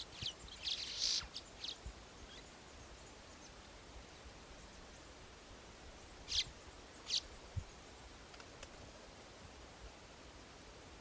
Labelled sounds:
Blue-and-white Swallow (Pygochelidon cyanoleuca)